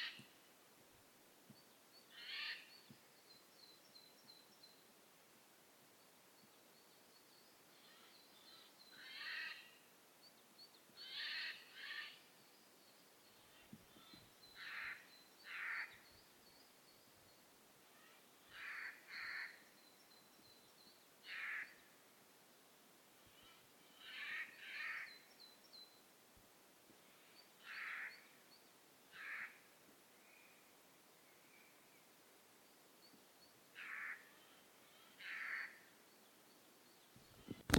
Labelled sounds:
Eurasian Jay (Garrulus glandarius)
- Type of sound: call